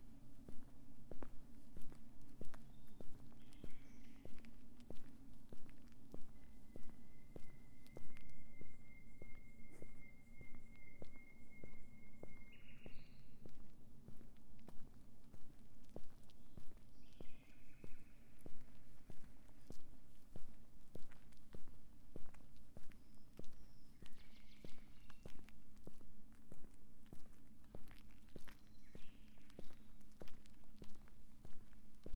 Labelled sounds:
Common Nightingale (Luscinia megarhynchos)
- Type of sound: song